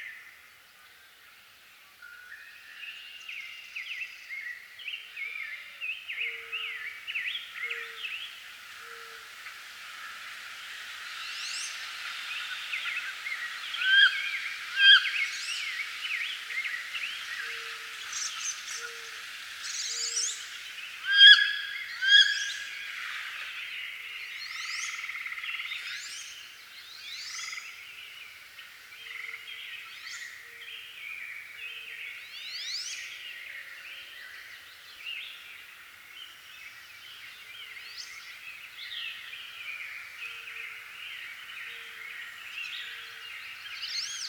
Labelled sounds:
Wood Duck (Aix sponsa)